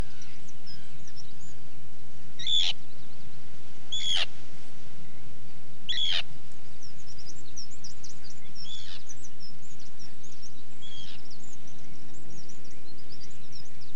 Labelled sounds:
Arctic Tern (Sterna paradisaea)
- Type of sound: nocturnal flight call
- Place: Carne, Wexford, County Wexford, Ireland
- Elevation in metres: 0
- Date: 2022-07-20 02:00